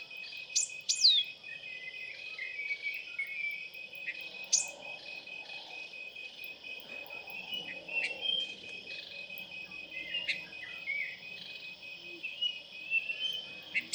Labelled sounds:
Kurrichane Thrush (Turdus libonyana)
- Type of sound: call